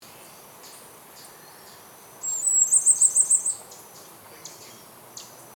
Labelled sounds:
Jamaican Spindalis (Spindalis nigricephala)
- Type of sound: song
- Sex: male
- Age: adult
- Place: Hotel Mockingbird Hill, Drapers, Portland Parish, Jamaica
- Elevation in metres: 130
- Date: 2024-02-10 17:00
- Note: About 5m away on forested grounds of hotel